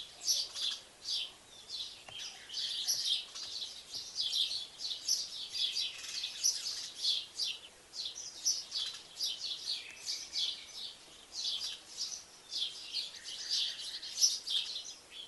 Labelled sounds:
House Sparrow (Passer domesticus)